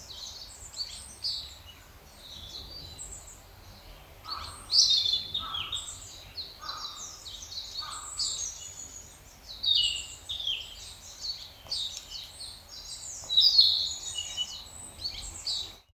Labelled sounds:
Narcissus Flycatcher (Ficedula narcissina)
- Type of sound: song